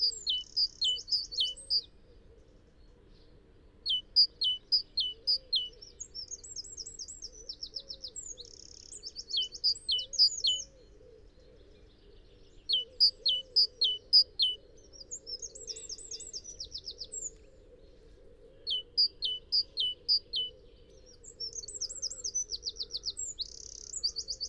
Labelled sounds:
Great Tit (Parus major)
- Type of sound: song
- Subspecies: newtoni
- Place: Ryedale District (near Helperthorpe), North Yorkshire, England, United Kingdom
- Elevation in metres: 80
- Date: 2018-03-22 05:00